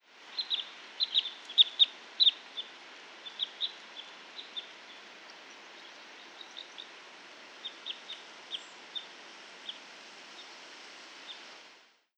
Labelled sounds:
Parrot Crossbill (Loxia pytyopsittacus)
- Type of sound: flight call
- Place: Kåddis, Umeå, Västerbottens län, Sweden
- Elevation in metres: 60
- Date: 2021-09-22 09:00
- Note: Call type N3 (?)